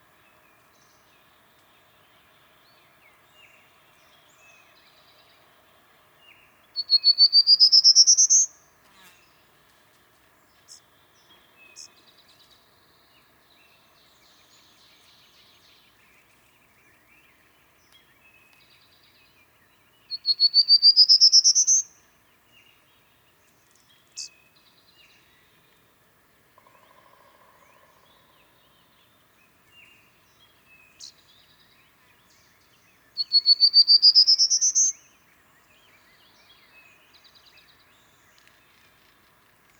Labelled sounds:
Prairie Warbler (Setophaga discolor)
- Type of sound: song